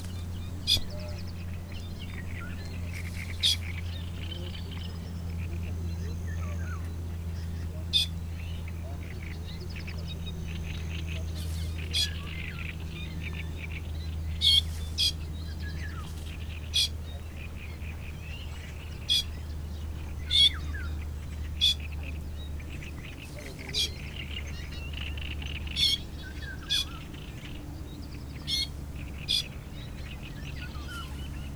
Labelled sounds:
Great Reed Warbler (Acrocephalus arundinaceus)
- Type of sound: alarm call, begging call
- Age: adult, juvenile
- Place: Lövete szigete (near Vác), Vác District, Pest County, Hungary
- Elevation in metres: 110
- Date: 2014-06-09 07:15
- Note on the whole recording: Not modified. At least two recently fledged juveniles were begging for food in the reedbelt of a gravel pit. Towards the end of the recording, an adult came closer and uttered alarm calls. Juveniles are the same as on XC861764